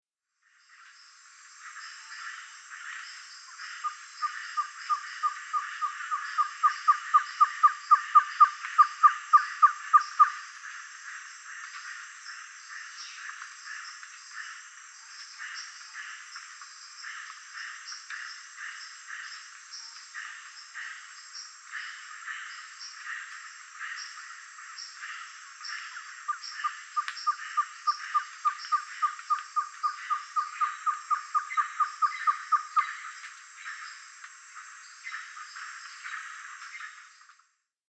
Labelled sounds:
Baird's Trogon (Trogon bairdii)
- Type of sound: song
- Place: Esquinas lodge, Piedras Blancas NP, Puntarenas, Costa Rica
- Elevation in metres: 100
- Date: 2010-03-21 07:55
- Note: (Background: Short-billed Pigeon, Red-lored Parrot)